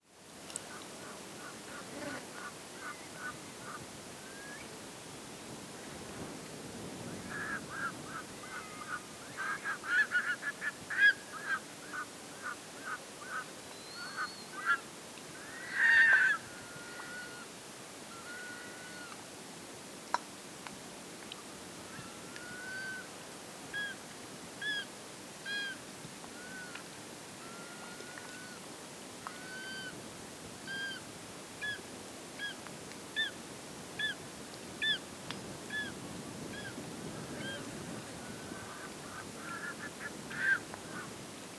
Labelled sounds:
Greater Spotted Eagle (Clanga clanga)
- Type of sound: call, flight call
- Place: Tiab, Hormozgan Province, Iran
- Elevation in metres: 0
- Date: 2019-12-04 13:30
- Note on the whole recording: 2 birds chasing each other